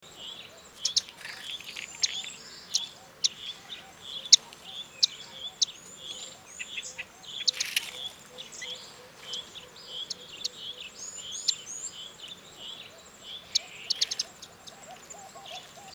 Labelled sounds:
Bar-breasted Firefinch (Lagonosticta rufopicta)
- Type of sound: call
- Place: Gibe Gorge, Ethiopia
- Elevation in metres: 1600
- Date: 2015-01-12 08:00
- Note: calls from the same bird as in XC278378, in response to playback